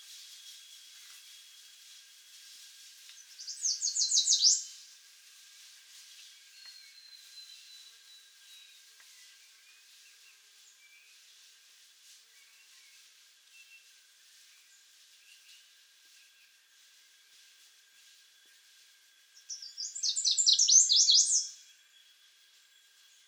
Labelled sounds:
Chestnut-capped Warbler (Basileuterus delattrii)
- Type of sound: song